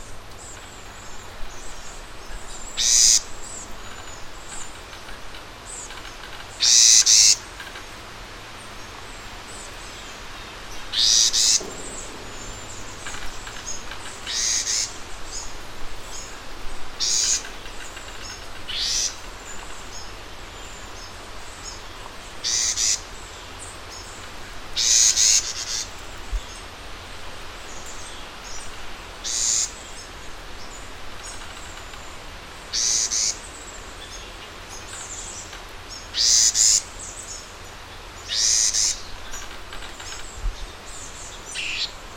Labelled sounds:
Bewick's Wren (Thryomanes bewickii)
- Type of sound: call